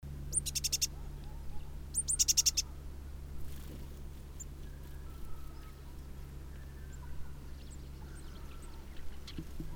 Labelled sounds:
Eurasian Blue Tit (Cyanistes caeruleus)
- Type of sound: alarm call
- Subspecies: caeruleus
- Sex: female
- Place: Warszawa (near Warsaw), Warszawa, Masovian Voivodeship, Poland
- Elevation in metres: 80
- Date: 2013-02-08 14:00